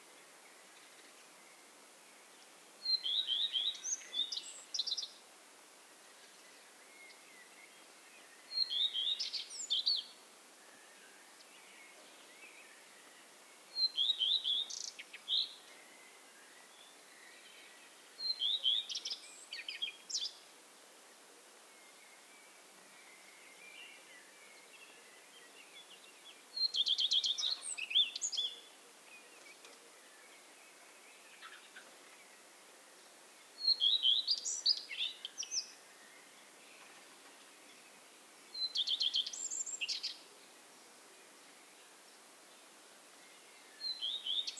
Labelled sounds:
Common Redstart (Phoenicurus phoenicurus)
- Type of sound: song
- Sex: male
- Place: Arrondissement de Dijon (near Grancey-le-Château-Neuvelle), Côte-d'Or, Bourgogne-Franche-Comté, France
- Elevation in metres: 360
- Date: 2024-04-28 16:00